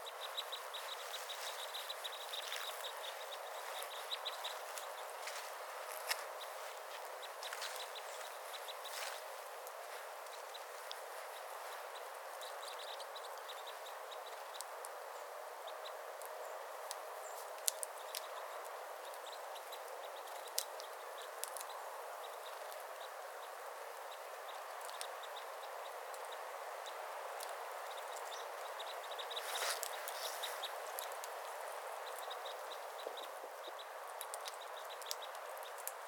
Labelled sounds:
Red Crossbill (Loxia curvirostra)
- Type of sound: call